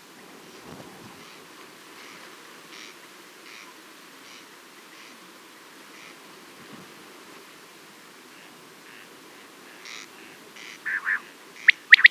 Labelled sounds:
Common Quail (Coturnix coturnix)
- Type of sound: song